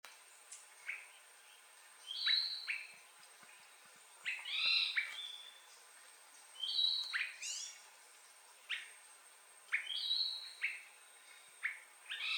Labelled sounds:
Swainson's Thrush (Catharus ustulatus)
- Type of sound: call
- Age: adult
- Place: Sadiri Lodge, Bolivia
- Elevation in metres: 900
- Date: 2023-11-03 14:51
- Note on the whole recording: at least three wintering birds, mid level of primary forest; mostly pwit calls, but many burr notes in the first part; swainsoni group of subspecies